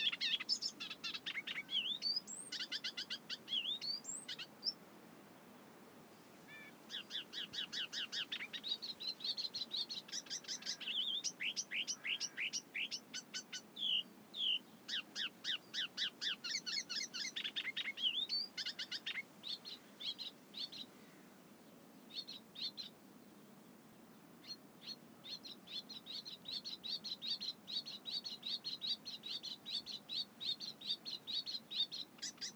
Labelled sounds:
Melodious Warbler (Hippolais polyglotta)
- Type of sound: song